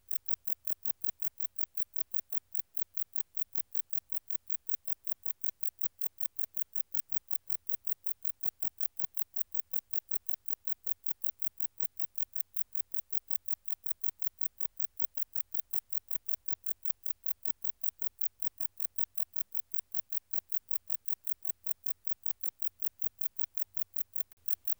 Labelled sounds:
Bog Bush-cricket (Metrioptera brachyptera)
- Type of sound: calling song